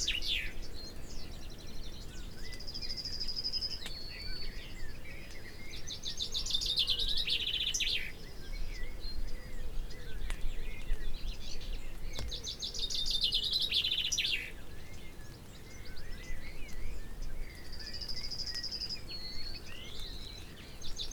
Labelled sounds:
Common Chaffinch (Fringilla coelebs)
- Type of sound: song